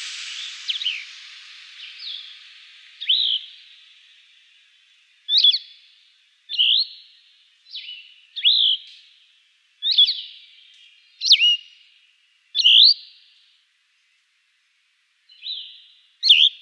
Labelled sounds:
Cassin's Vireo (Vireo cassinii)
- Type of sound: song